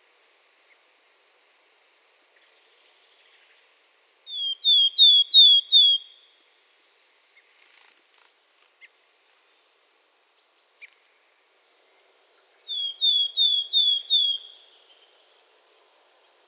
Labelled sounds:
Willow Tit (Poecile montanus)
- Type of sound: song